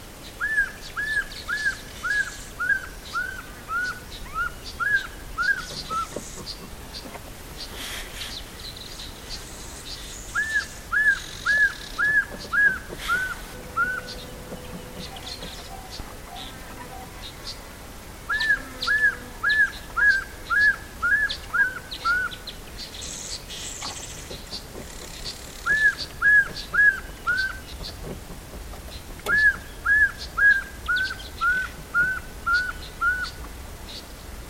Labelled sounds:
Common Scimitarbill (Rhinopomastus cyanomelas)
- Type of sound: song
- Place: Camdeboo Local Municipality (near Graaff-Reinet), Western District, Eastern Cape, South Africa
- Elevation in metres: 800
- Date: 2021-02-12 08:00